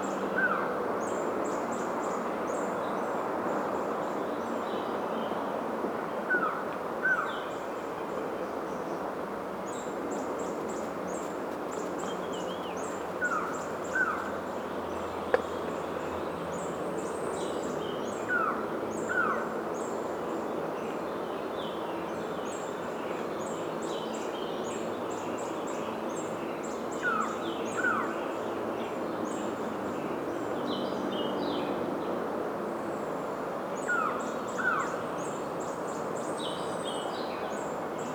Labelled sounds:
Collared Trogon (Trogon collaris)
- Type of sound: song